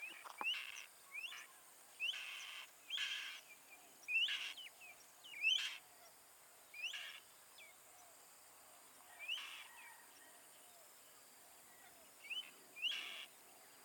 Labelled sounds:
Black-winged Kite (Elanus caeruleus)
- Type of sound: call
- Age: adult
- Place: Peninsular Malaysia (Sg Balang), Johor, Malaysia
- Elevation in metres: 0
- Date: 2023-01-08 11:00
- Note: A pair was courting